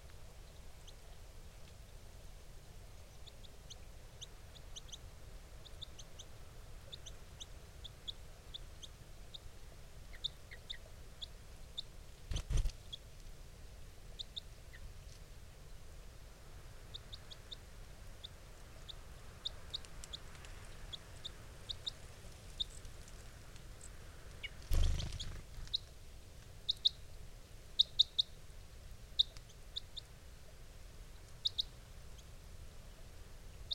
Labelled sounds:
Red Crossbill (Loxia curvirostra)